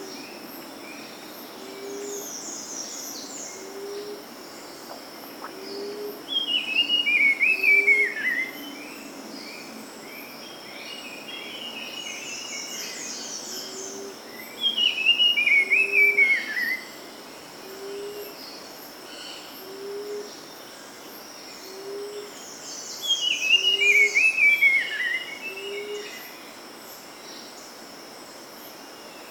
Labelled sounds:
Flame-templed Babbler (Dasycrotapha speciosa)
- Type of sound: song